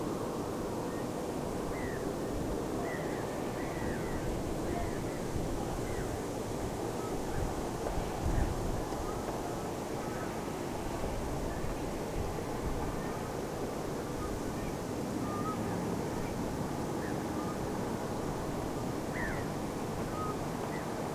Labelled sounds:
Black-headed Gull (Chroicocephalus ridibundus)
- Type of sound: nocturnal flight call
- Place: Moeskroen, Henegouwen, Waals Gewest, Belgium
- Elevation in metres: 30
- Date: 2020-04-26 02:43